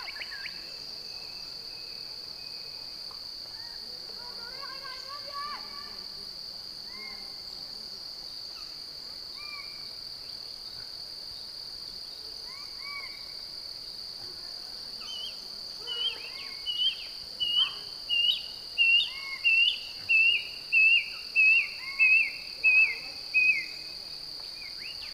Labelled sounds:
Brush Cuckoo (Cacomantis variolosus)
- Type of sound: song